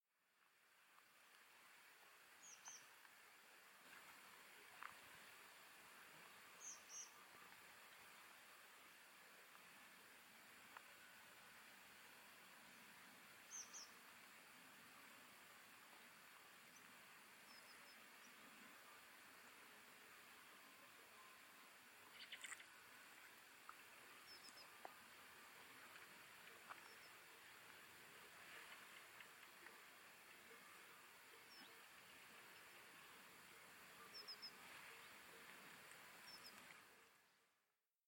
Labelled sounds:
Tree Pipit (Anthus trivialis)
- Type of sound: call, flight call
- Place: Le Chenit, Jura-Nord vaudois District, Vaud, Switzerland
- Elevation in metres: 1700
- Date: 2014-09-06 06:45